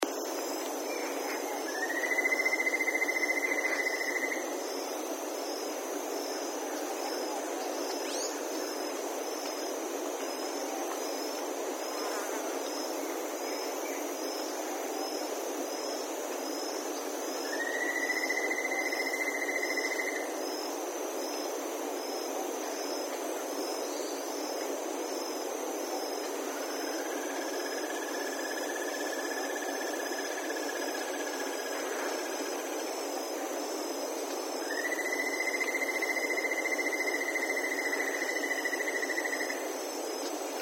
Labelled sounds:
White-necked Puffbird (Notharchus hyperrhynchus)
- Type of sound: song
- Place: Pousada Rio Azul, PA, Brazil
- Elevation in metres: 220
- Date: 2009-05-30 08:30
- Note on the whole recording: natural song from two individuals